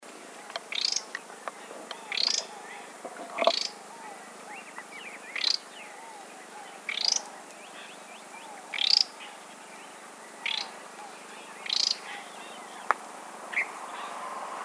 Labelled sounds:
Banded Wren (Thryophilus pleurostictus)
- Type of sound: call, song
- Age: adult, uncertain
- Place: La Paz, Departamento de La Paz, Honduras
- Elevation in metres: 600
- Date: 2020-07-25 07:30
- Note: Grabaciones realizadas en en el hotspot de eBird "lagunas de oxidación, La Paz" con una grabadora Olympus LS-P4 y un micrófono Sennheiser ME66/K6 con un windshield Auray WSS-2012. es un remanente de bosque seco secundario en un paisaje productivo